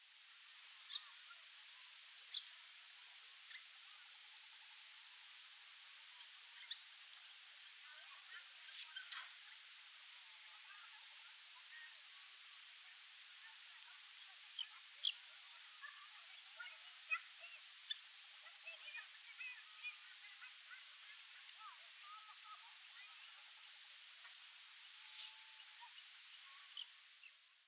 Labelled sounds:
Red-cheeked Cordon-bleu (Uraeginthus bengalus)
- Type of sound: call
- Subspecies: bengalus
- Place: Gamadji Sare, Podor, Senegal
- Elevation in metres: 10
- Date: 2018-01-05 18:00
- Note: Quite heavily filtered